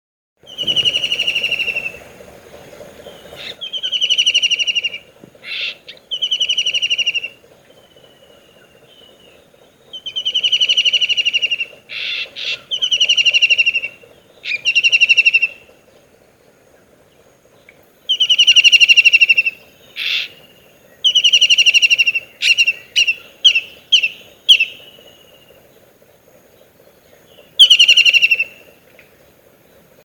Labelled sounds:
White-throated Kingfisher (Halcyon smyrnensis)
- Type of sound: alarm call, song
- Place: Bondla Wildlife Sanctuary, North Goa, Goa, India
- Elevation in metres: 320
- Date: 2014-07-27 11:00